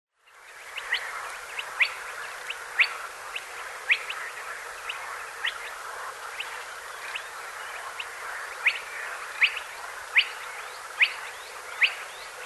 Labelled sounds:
Spotted Crake (Porzana porzana)
- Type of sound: call
- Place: Turaŭ, Žytkavicki rajon, Homieĺskaja voblasć, Belarus
- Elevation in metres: 120
- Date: 2018-05-03 21:30
- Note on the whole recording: Gryllotalpa gryllotalpa also in background